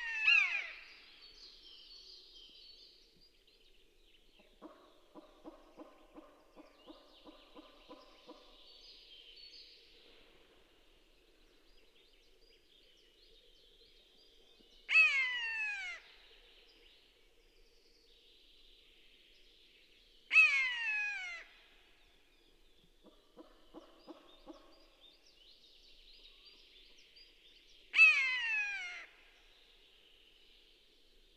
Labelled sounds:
Common Buzzard (Buteo buteo)
- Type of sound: call